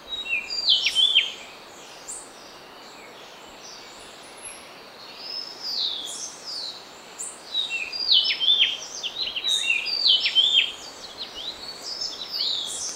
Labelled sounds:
Rufous-breasted Wren (Pheugopedius rutilus)